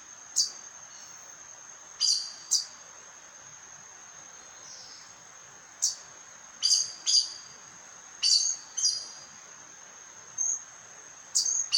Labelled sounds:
Collared Aracari (Pteroglossus torquatus)
- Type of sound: song